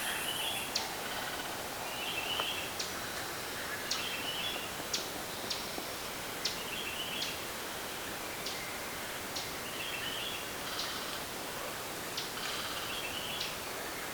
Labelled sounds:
Dapple-throat (Arcanator orostruthus)
- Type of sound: song